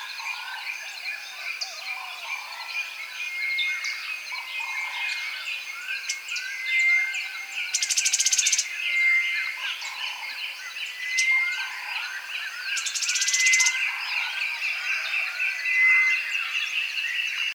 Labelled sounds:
Blue Waxbill (Uraeginthus angolensis)